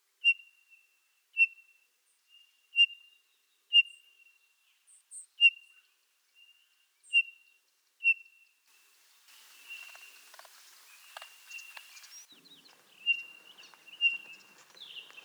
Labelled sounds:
Townsend's Solitaire (Myadestes townsendi)